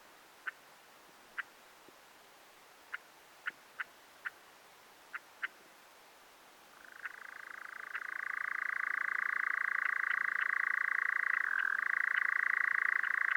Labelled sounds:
European Nightjar (Caprimulgus europaeus)